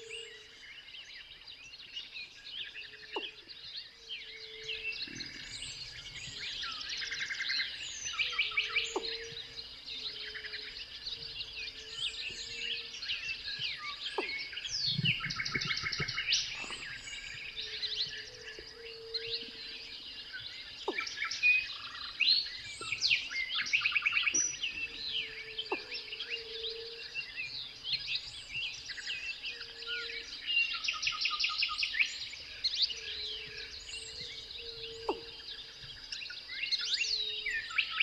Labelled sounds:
Lesser Roadrunner (Geococcyx velox)
- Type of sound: call